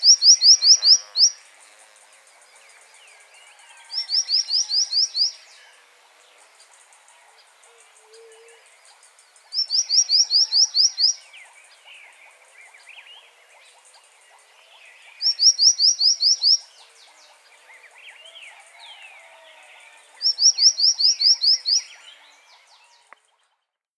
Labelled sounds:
Tropical Gnatcatcher (Polioptila plumbea)
- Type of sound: song